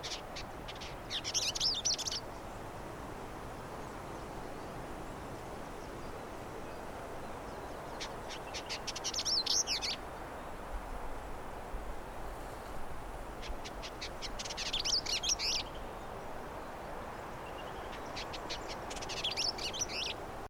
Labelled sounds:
Dusky Indigobird (Vidua funerea)